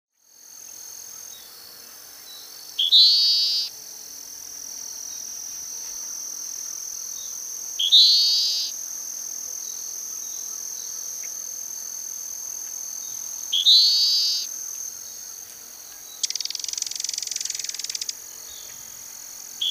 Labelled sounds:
Seaside Sparrow (Ammospiza maritima)
- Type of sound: song
- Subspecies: mirabilis
- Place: Mahogany Hammock, Everglades National Park, Miami-Dade Co., Florida, United States
- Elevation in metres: 0
- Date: 2016-04-24 07:09